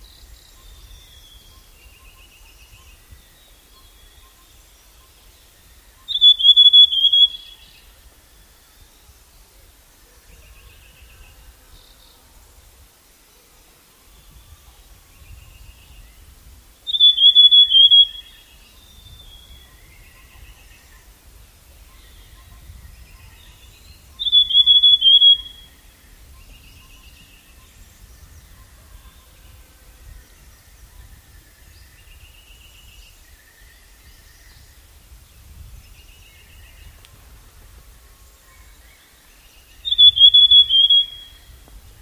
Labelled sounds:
Rufous Sibia (Heterophasia capistrata)